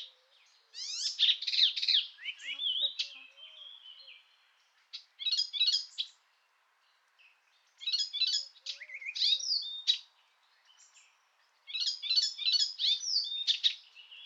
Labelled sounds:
Icterine Warbler (Hippolais icterina)
- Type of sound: song